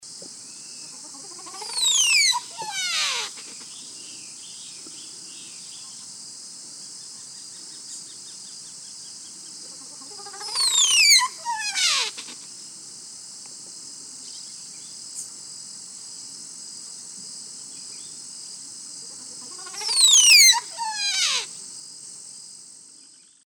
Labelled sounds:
Crested Oropendola (Psarocolius decumanus)
- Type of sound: song
- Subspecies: maculosus
- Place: Boa Nova, BA - wet forest, Brazil
- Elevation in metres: 825
- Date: 2002-07-23 16:27